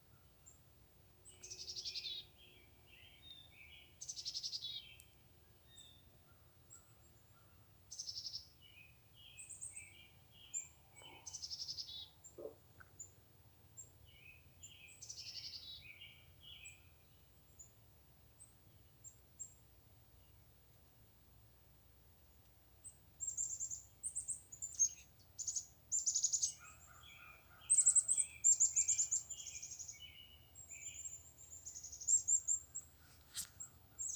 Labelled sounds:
Black-capped Chickadee (Poecile atricapillus)
- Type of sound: call